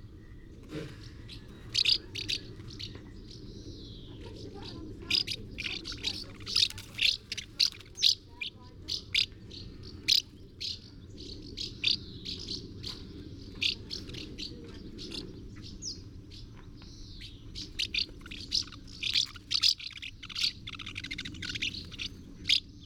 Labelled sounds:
Common House Martin (Delichon urbicum)